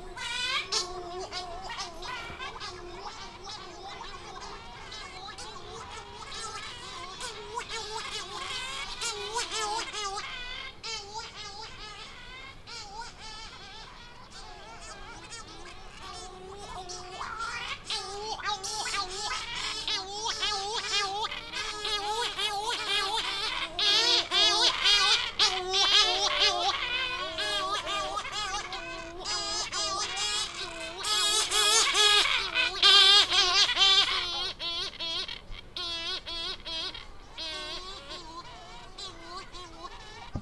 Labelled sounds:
Cory's Shearwater (Calonectris borealis)